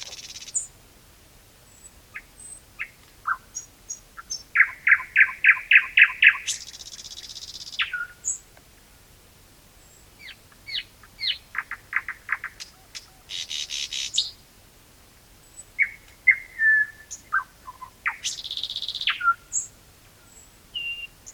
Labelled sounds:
Thrush Nightingale (Luscinia luscinia)
- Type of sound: song